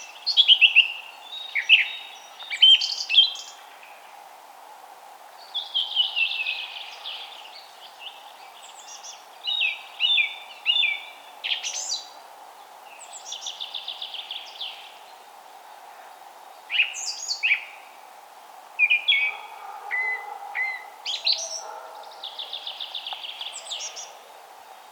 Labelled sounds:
Song Thrush (Turdus philomelos)
- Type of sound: song